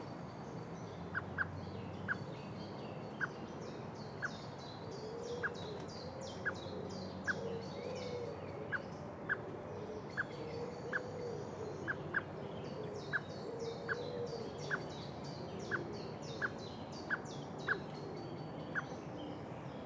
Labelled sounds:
Common Blackbird (Turdus merula)
- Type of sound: call
- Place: Dunstall Wood, Wolverhampton, United Kingdom
- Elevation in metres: 130
- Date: 2023-05-03 07:34